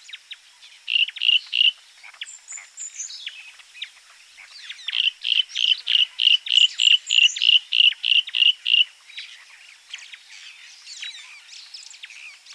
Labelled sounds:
Brown-tailed Apalis (Apalis flavocincta)
- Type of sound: song